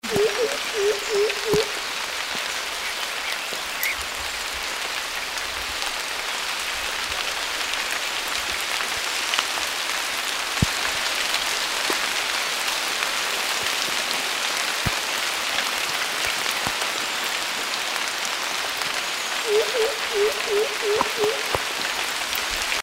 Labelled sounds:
Senegal Coucal (Centropus senegalensis)
- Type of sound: song
- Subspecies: senegalensis
- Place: Kilum Ijim Protected Area, Lake Oku, Cameroon
- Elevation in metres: 2100
- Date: 2012-04-04
- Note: A little rain here at the time